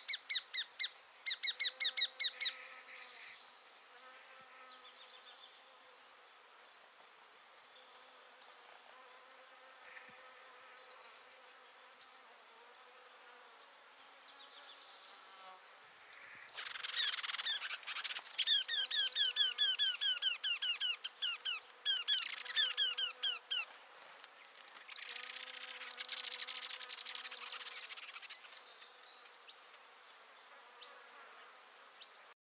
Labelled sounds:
Rufous-crowned Sparrow (Aimophila ruficeps)
- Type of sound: call